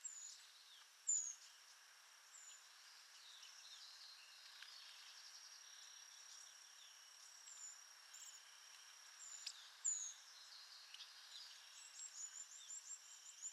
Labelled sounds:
American Bushtit (Psaltriparus minimus)
- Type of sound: call